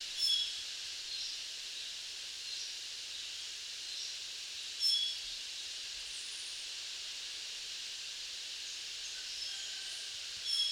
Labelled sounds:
Brown-backed Solitaire (Myadestes occidentalis)
- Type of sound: call
- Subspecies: occidentalis
- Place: Аројо Секо, Xico, Veracruz, Mexico
- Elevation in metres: 1400
- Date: 2021-01-14 07:00